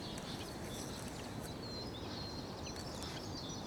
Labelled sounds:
Common Snipe (Gallinago gallinago)
- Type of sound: flight call
- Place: Wijk bij Duurstede, Wijk bij Duurstede, Utrecht, Netherlands
- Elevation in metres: 5
- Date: 2020-03-28 8:43
- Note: Spring migrant. Olympus LS12 with 2 Primo EM172 mics